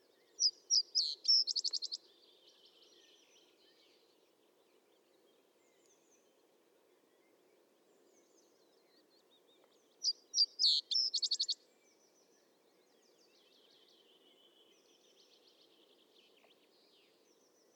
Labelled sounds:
Common Reed Bunting (Emberiza schoeniclus)
- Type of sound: song